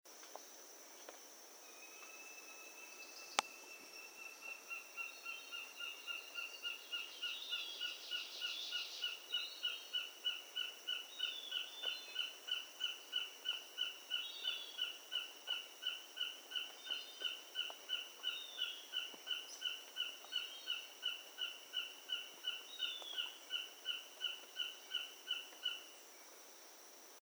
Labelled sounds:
Choco Tapaculo (Scytalopus chocoensis)
- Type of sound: song
- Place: 2.7km E Alto Tambo, Esmeraldas, Ecuador
- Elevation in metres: 890
- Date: 1997-07-28 07:45
- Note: Natural song (unseen) in humid submontane forest